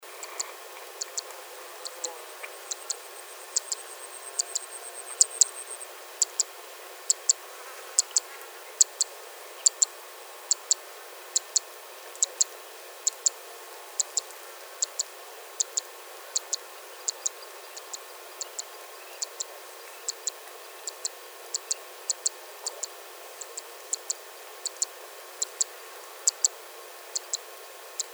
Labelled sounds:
Zitting Cisticola (Cisticola juncidis)
- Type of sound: flight call
- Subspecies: tinnabulans
- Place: Phnom Krom Marsh, nr Siem Reap, Cambodia
- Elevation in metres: 10
- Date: 2013-03-13 07:30
- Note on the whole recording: Flight calls in wet rice paddy, the bird doing an undulating circle quite low over the area. Same individual to XC157179. Different individual to XC128069, and XC157178